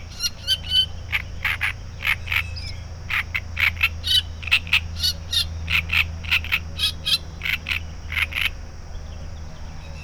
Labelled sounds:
Great Reed Warbler (Acrocephalus arundinaceus)
- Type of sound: song